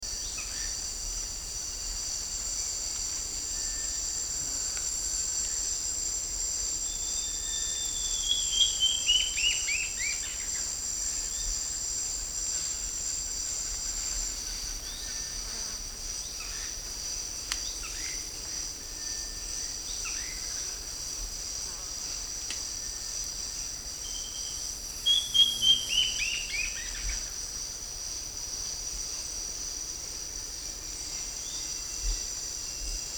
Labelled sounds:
Southern Chestnut-tailed Antbird (Sciaphylax hemimelaena)
- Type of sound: song
- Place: Madre de Dios; Manu, near Pantiacolla Lodge, Peru
- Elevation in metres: 500
- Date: 2003-10-03
- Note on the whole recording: Previously published on AVoCet as AV10365. Certainty: 100%. ID determined by: not specifically indicated; recordist normally sees birds recorded and indicates if any question; matches knowns. GPS: xeno-canto